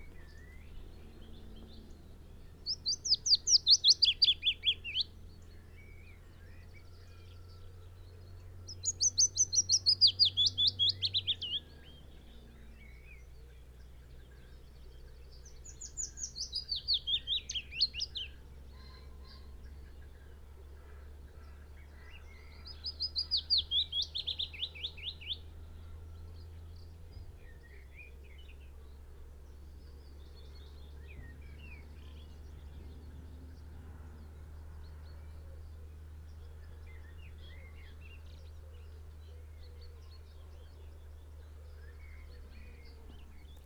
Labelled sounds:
Willow Warbler (Phylloscopus trochilus)
- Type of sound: song
- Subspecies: trochilus
- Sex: male
- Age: adult
- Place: Ryedale District, (near West Lutton), North Yorkshire, England, United Kingdom
- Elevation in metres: 100
- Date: 2022-04-15 06:32